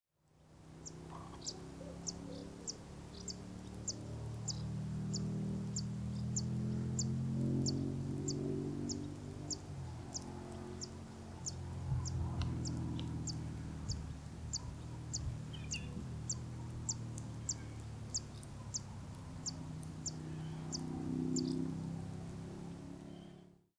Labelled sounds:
Zitting Cisticola (Cisticola juncidis)
- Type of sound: song
- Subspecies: juncidis
- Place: Acquapendente, Province of Viterbo, Lazio, Italy
- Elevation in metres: 240
- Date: 2022-08-14 08:00